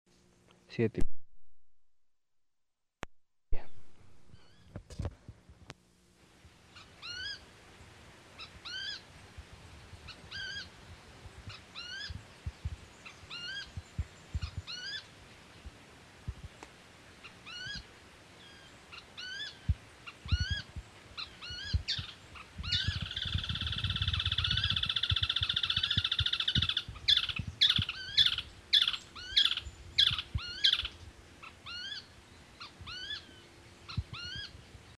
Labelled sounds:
Ash-colored Tapaculo (Myornis senilis)
- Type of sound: song
- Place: Fusagasuga, Vereda San Miguel, cerca al nacimiento del rio Chocho, Colombia
- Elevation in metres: 2510
- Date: 2006-12-12 06:15
- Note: Synallaxis azarae (iniciando) al segundo 20, canta Scytalopus